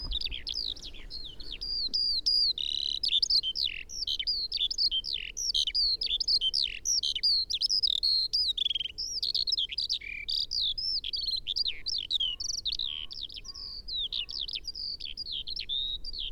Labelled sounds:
Eurasian Skylark (Alauda arvensis)
- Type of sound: song
- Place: Ryedale District (near West Heslerton), North Yorkshire, England, United Kingdom
- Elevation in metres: 170
- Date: 2017-04-09 07:51